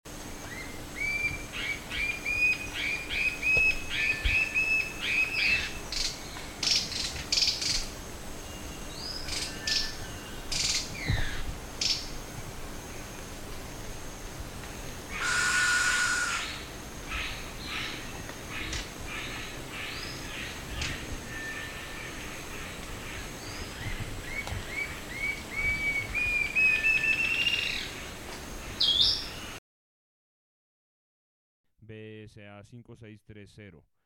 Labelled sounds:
Bronzy Jacamar (Galbula leucogastra)
- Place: PNN Chiribiquete, cunaré- Amú, Colombia
- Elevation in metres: 350
- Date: 2001-01-02